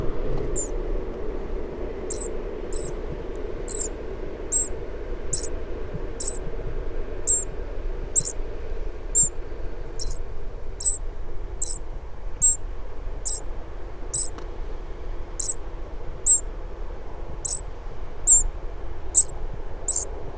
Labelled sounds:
Eurasian Wren (Troglodytes troglodytes)
- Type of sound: call
- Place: Tory Island, County Donegal, County Donegal, Ireland
- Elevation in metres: 10
- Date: 2021-08-27 13:00